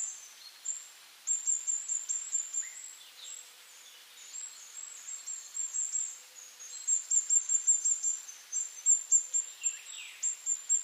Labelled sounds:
Common Firecrest (Regulus ignicapilla)